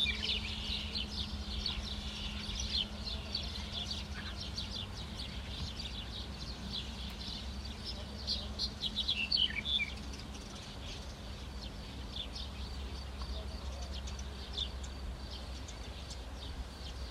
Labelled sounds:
Black-headed Bunting (Emberiza melanocephala)
- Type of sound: song